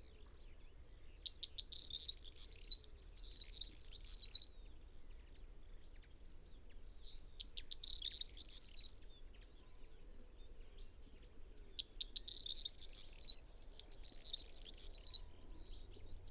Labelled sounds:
Corn Bunting (Emberiza calandra)
- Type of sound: song